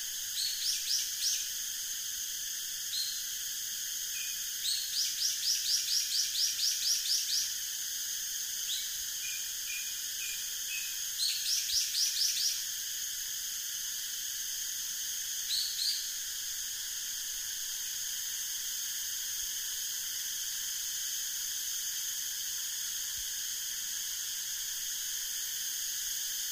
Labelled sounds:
Brown-eared Bulbul (Hypsipetes amaurotis)
- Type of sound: call